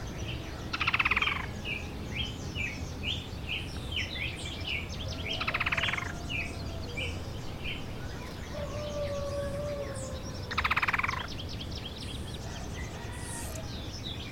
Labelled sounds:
Slaty Spinetail (Synallaxis brachyura)
- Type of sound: call
- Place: El Reodo, Girardota, Antioquia, Colombia
- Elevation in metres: 1600
- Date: 2016-01-26 05:30